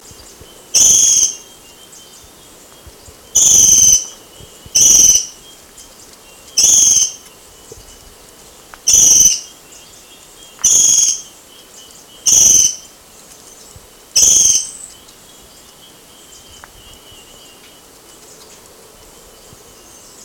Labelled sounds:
Brown-rumped Tapaculo (Scytalopus latebricola)
- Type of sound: call
- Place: Santa Marta Lorenzo road, Magdalena, Colombia
- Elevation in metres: 500
- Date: 1994-01-03 06:30
- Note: ID certainty 100%. (Archiv. tape 24 side A track 39 seq. A)